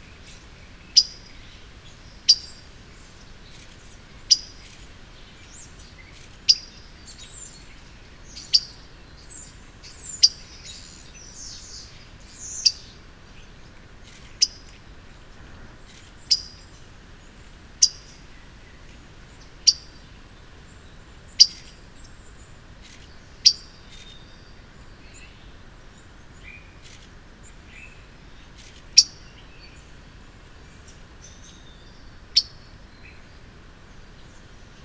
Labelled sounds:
Northern Waterthrush (Parkesia noveboracensis)
- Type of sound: call